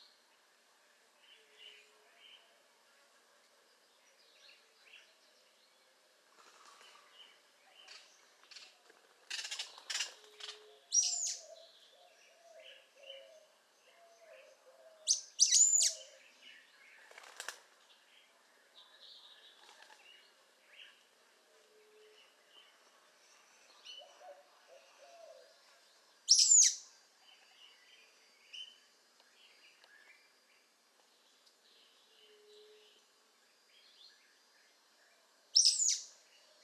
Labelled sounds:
Sulphur-bellied Flycatcher (Myiodynastes luteiventris)
- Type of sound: call